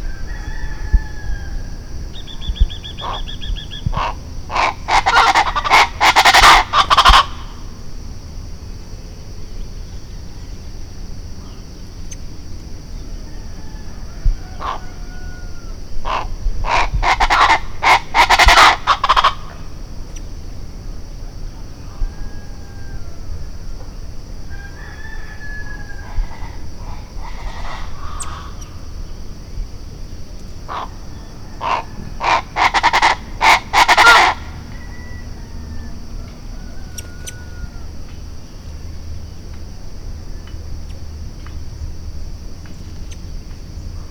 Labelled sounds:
Colombian Chachalaca (Ortalis columbiana)
- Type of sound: song